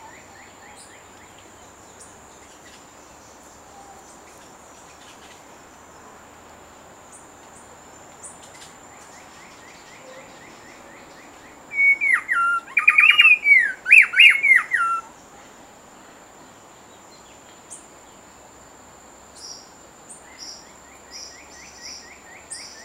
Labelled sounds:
Black-throated Wren (Pheugopedius atrogularis)